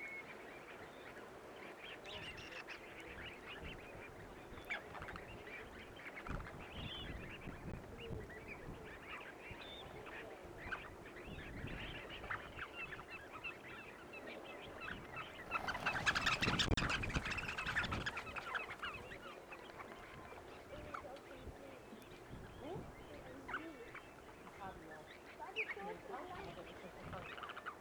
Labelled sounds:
Dunlin (Calidris alpina)